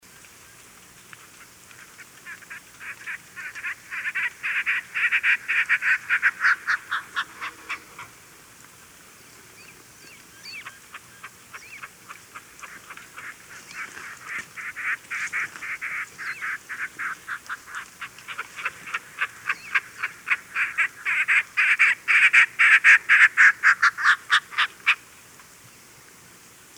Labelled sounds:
Imperial Snipe (Gallinago imperialis)
- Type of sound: call
- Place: Pichincha: Loma Yanayacu Polylepis forest, Volcán Pichincha, Ecuador
- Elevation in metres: 3700
- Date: 1993-01-14 18:45